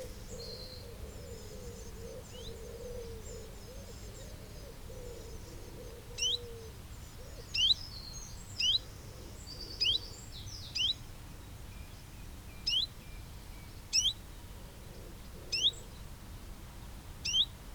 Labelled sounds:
Common Chiffchaff (Phylloscopus collybita)
- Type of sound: call